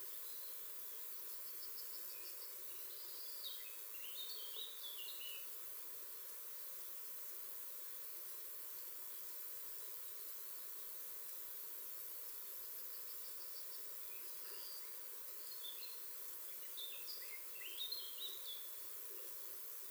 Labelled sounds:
Eurasian Blackcap (Sylvia atricapilla)
- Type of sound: song